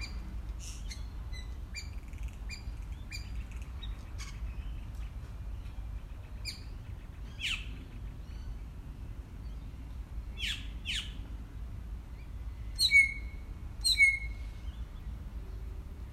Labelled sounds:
Australasian Figbird (Sphecotheres vieilloti)
- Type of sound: call